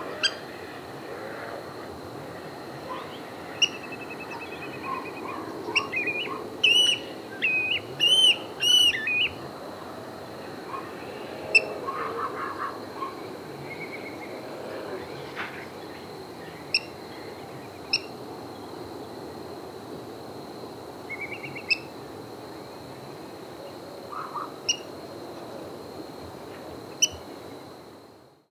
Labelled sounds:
Water Rail (Rallus aquaticus)
- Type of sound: call